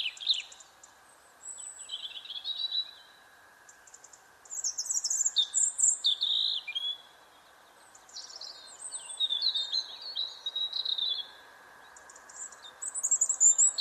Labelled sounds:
European Robin (Erithacus rubecula)